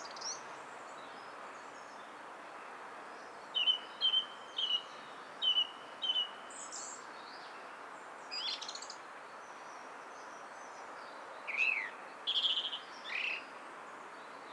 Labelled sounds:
Song Thrush (Turdus philomelos)
- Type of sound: song